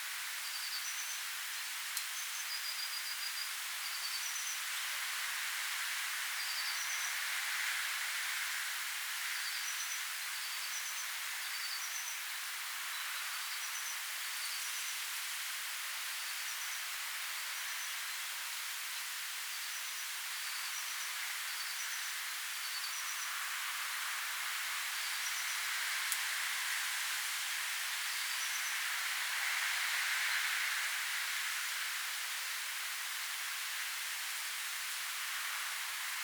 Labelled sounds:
Eurasian Blue Tit (Cyanistes caeruleus)
- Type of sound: song